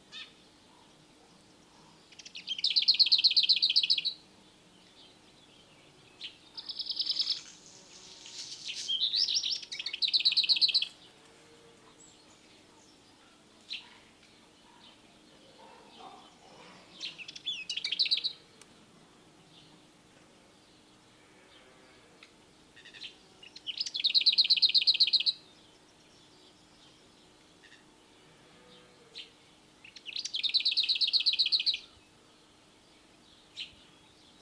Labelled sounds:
Lesser Whitethroat (Curruca curruca)
- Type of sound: song